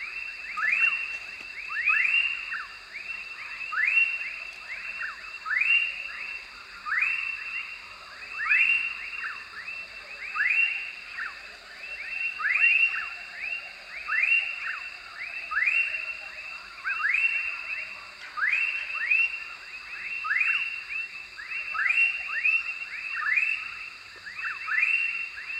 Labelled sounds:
Blue-faced Honeyeater (Entomyzon cyanotis)
- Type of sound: song